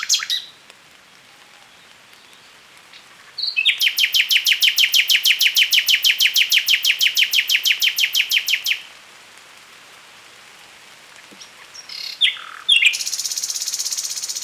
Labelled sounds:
Common Nightingale (Luscinia megarhynchos)
- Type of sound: song